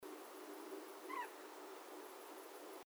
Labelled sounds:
Common Moorhen (Gallinula chloropus)
- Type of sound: call, flight call
- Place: Mook, Mook en Middelaar, Limburg, Netherlands
- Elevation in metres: 10
- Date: 2017-09-25 21:51
- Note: Audio (migration calls) recorded during the night with Olympus LS11